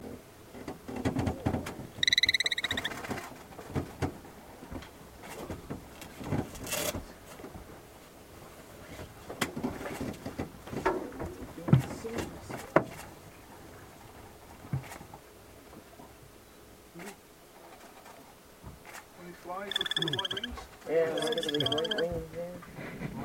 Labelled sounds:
Henderson's Ground Jay (Podoces hendersoni)
- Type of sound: nocturnal flight call, song
- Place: Sevrei, Ömnögovi, Mongolia
- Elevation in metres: 1300
- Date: 2017-05-24 09:00